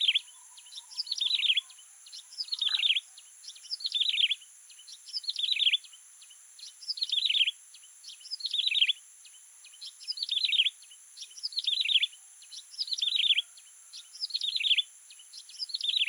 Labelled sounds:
Yellow-bellied Prinia (Prinia flaviventris)
- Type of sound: song